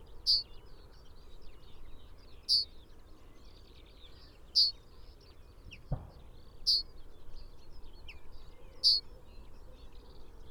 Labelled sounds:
Yellowhammer (Emberiza citrinella)
- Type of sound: call